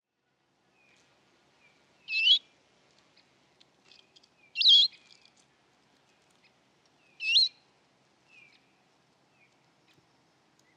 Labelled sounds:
Willow Warbler (Phylloscopus trochilus)
- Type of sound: call
- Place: Kåddis, Umeå, Västerbottens län, Sweden
- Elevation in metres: 60
- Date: 2023-08-06 08:00